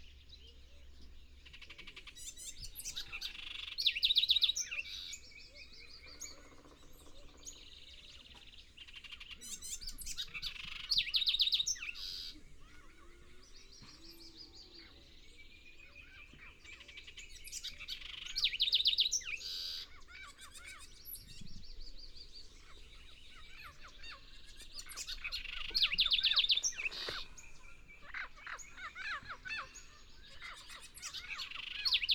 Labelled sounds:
House Wren (Troglodytes aedon)